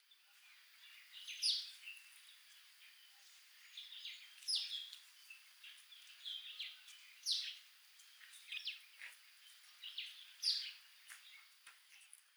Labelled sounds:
Western Violet-backed Sunbird (Anthreptes longuemarei)
- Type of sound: call
- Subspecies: longuemarei
- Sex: male
- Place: Wassadou, Tambacounda, Senegal
- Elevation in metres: 10
- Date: 2018-02-24 13:30
- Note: Male calling while feeding